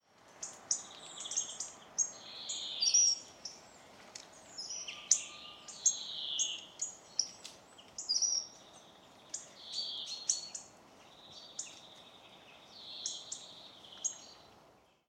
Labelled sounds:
Hawfinch (Coccothraustes coccothraustes)
- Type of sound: call, song
- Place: Umeå stad, Västerbottens län, Sweden
- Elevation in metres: 10
- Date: 2020-04-30 11:00